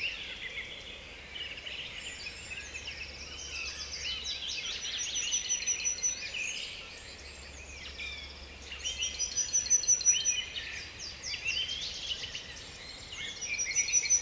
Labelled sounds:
Tree Pipit (Anthus trivialis)